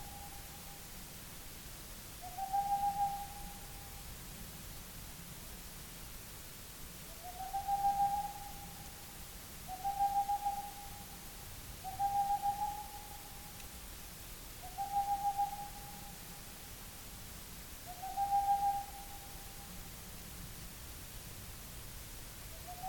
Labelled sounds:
Boreal Owl (Aegolius funereus)
- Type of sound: song